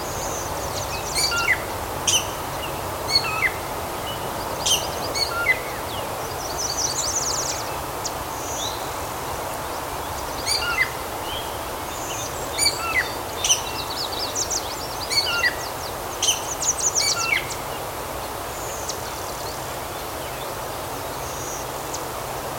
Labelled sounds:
Grey Catbird (Dumetella carolinensis)
- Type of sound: song